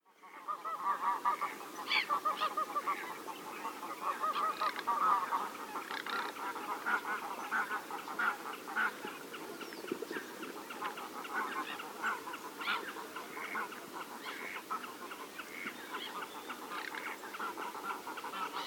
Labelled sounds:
Garganey (Spatula querquedula)
- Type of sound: call, song
- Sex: male
- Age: adult
- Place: Angarnsjöängen, Vallentuna Municipality, Stockholms län, Sweden
- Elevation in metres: 10
- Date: 2021-05-01 09:30
- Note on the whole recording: Pair on breeding territitory, calls from male